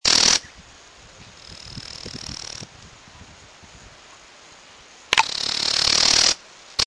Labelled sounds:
Winding Cisticola (Cisticola marginatus)
- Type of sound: call
- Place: Bare, south of Kibungo, Rwanda
- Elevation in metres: 1330
- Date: 2009-10-04 15:30